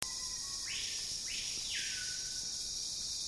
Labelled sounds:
Screaming Piha (Lipaugus vociferans)
- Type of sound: song
- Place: Explorer's Inn, Tambopata, Peru
- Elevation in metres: 100